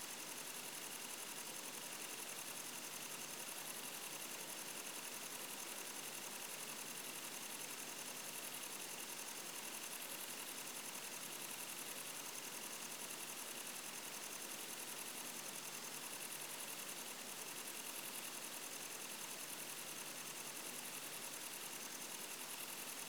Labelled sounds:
Anelytra symfioma
- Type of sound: calling song